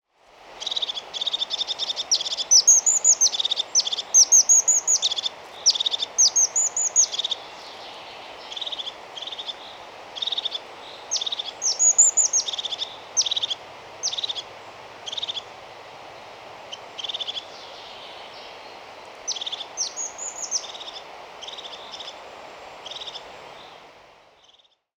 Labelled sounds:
European Crested Tit (Lophophanes cristatus)
- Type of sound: call
- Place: Synevyr, Mizhhirs'kyi district, Zakarpattia Oblast, Ukraine
- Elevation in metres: 1000
- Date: 2023-05-09 11:10
- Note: High-pass filtered. sd702 + pro mini parabolic + pip